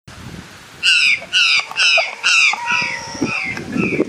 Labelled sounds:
Curl-crested Jay (Cyanocorax cristatellus)
- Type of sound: song
- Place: Reserva do Setor Sítio de Recreio Caraíbas-Goiânia, Goiás, Brazil
- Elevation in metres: 750
- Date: 2017-12-20 10:28